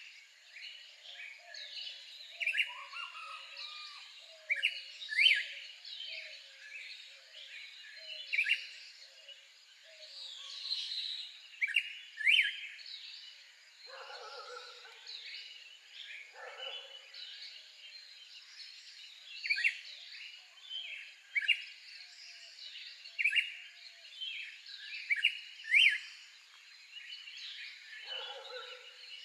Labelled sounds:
Yellow Grosbeak (Pheucticus chrysopeplus)
- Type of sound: song